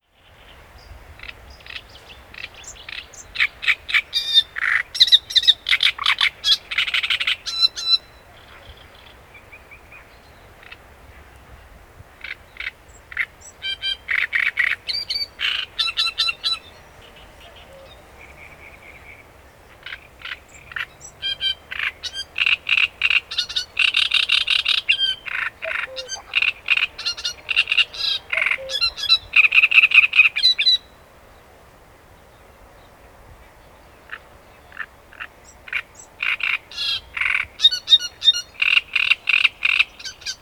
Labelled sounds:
Great Reed Warbler (Acrocephalus arundinaceus)
- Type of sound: song
- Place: Mantova, Provincia di Mantova, Lombardia, Italy
- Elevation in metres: 20
- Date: 2020-05-07 19:30